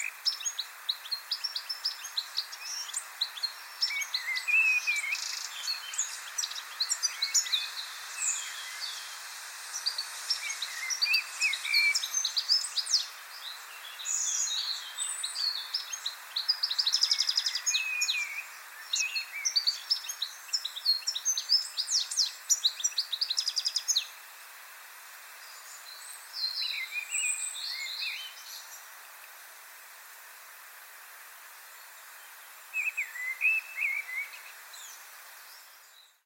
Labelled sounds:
European Goldfinch (Carduelis carduelis)
- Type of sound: song